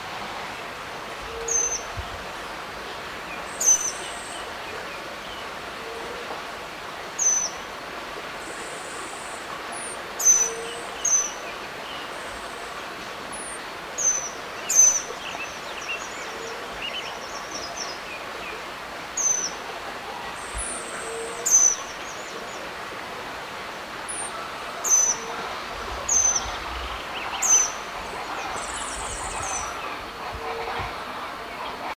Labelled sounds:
Scrub Tanager (Stilpnia vitriolina)
- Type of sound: song